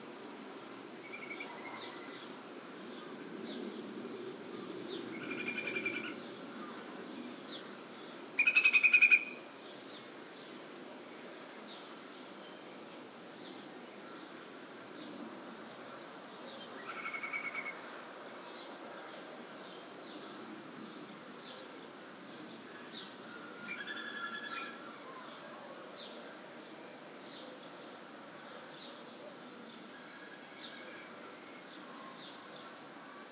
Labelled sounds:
Eurasian Whimbrel (Numenius phaeopus)
- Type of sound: call, flight call
- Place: Knott End-on-Sea, Fylde, Lancashire, England, United Kingdom
- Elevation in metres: 0
- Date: 2019-04-25 05:56